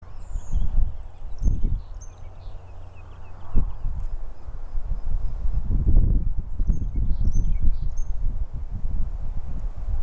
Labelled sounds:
Lesser Spotted Woodpecker (Dryobates minor)
- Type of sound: call
- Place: Surgutsky District, Khanty-Mansiyskiy avtonomnyy okrug, Russian Federation
- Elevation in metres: 80
- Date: 2018-06-02 11:00